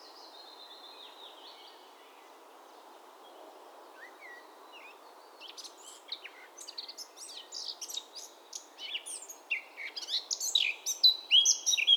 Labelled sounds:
Eurasian Blackcap (Sylvia atricapilla)